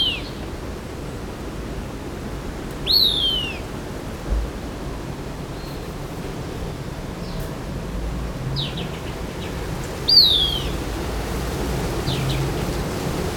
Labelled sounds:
Caribbean Elaenia (Elaenia martinica)